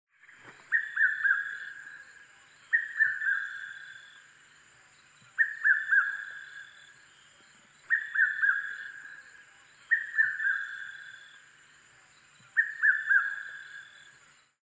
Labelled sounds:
Red-chested Cuckoo (Cuculus solitarius)